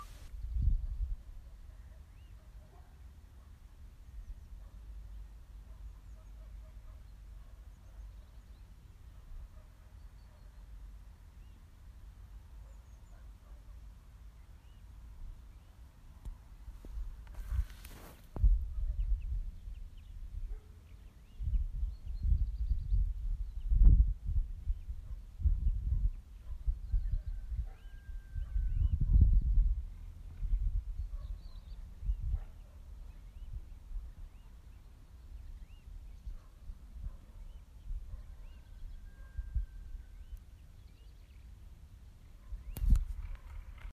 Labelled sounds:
Woodlark (Lullula arborea)
- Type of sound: call
- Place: Újezd, Olomouc, Olomoucký kraj, Czech Republic
- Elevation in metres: 240
- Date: 2018-09-30 12:00